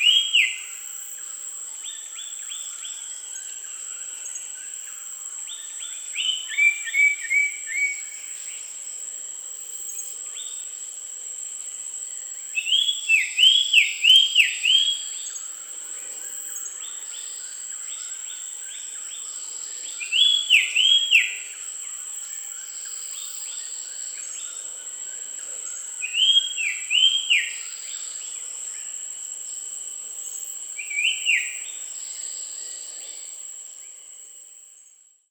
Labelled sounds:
Common Iora (Aegithina tiphia)
- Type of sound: song